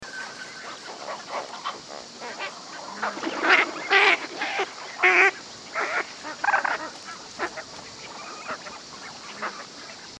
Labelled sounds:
Northern Shoveler (Spatula clypeata)
- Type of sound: call
- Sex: female
- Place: Lake Manyara National Park, road loop to lake, Babati, Arusha, Tanzania
- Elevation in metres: 950
- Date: 2017-11-01 08:25